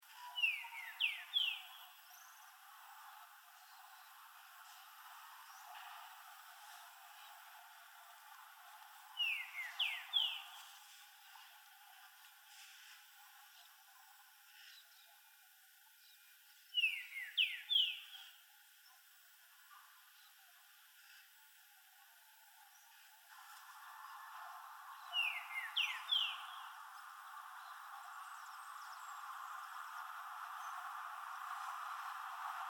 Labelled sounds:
Green-winged Saltator (Saltator similis)
- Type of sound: song
- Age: adult
- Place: R. Pe. Marchetti, 235 (near São Paulo), São Paulo, São Paulo, Brazil
- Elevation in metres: 800
- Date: 2021-09-21 06:58